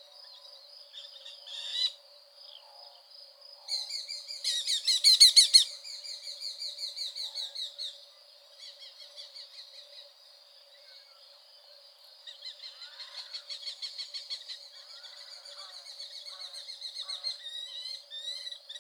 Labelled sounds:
Red-footed Falcon (Falco vespertinus)